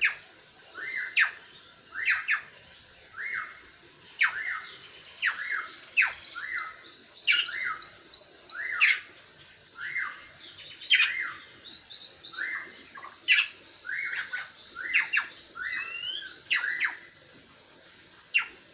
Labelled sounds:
Black-chested Jay (Cyanocorax affinis)